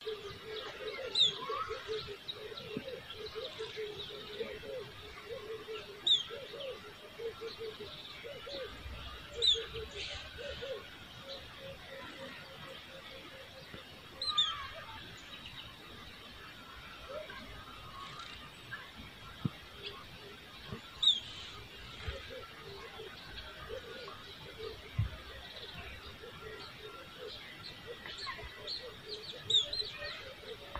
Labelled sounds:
Red-backed Mannikin (Spermestes nigriceps)
- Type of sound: call
- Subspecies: nigriceps
- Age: adult
- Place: Mandegee farm, oloitoktok, Kenya
- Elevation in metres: 1500
- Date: 2021-03-20 10:30
- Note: on a fence